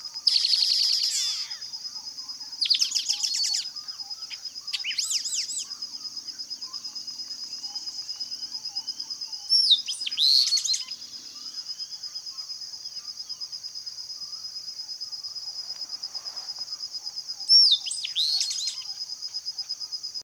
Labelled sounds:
Yellow-winged Blackbird (Agelasticus thilius)
- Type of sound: song